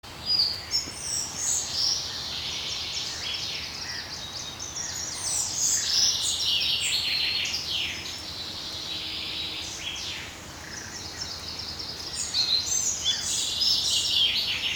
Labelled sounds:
Collared Flycatcher (Ficedula albicollis)
- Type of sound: song
- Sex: male
- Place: Cheboksary, gorod Cheboksary, Chuvashia, Russian Federation
- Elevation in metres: 150
- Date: 2015-05-31 10:00